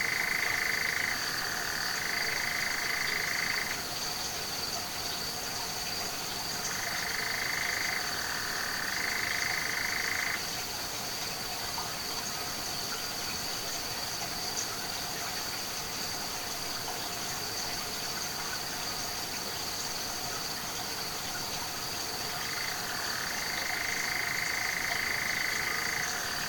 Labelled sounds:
European Nightjar (Caprimulgus europaeus)
- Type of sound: song